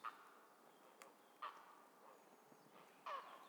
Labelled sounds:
Grey Heron (Ardea cinerea)
- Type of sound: call
- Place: Verrone, Biella, Piedmont, Italy
- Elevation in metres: 260
- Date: 2014-04-02 07:30
- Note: Acoustic recordings were collected in the natural area belonging to the Verrone Plant (Biella, Italy), Fiat Chrysler Automobiles FCA. Data collection was supported by the Department of Life Sciences and Systems Biology of the University of Torino through a Fiat Chrysler Automobiles FCA. (Verrone Plant) research grant